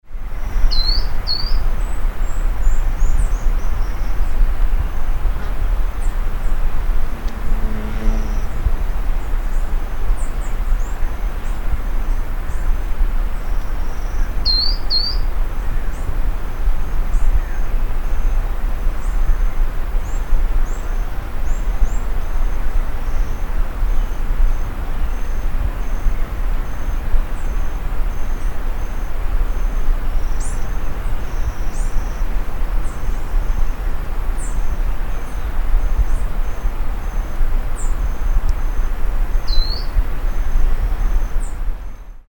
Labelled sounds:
Mishana Tyrannulet (Zimmerius villarejoi)
- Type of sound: call
- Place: Afuasi, San Martin, Peru
- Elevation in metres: 300
- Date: 2008-12-08 8:10